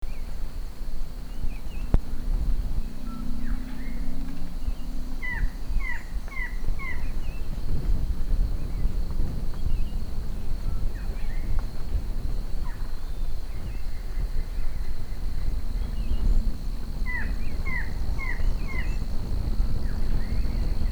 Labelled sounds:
Uniform Antshrike (Thamnophilus unicolor)
- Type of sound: song
- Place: Distrito Metropolitano de Quito, Pichincha, Parroquia Nanegalito, Nueva Granada, Hacienda Los Yumbos, Ecuador
- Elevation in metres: 1600
- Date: 2020-08-16 07:10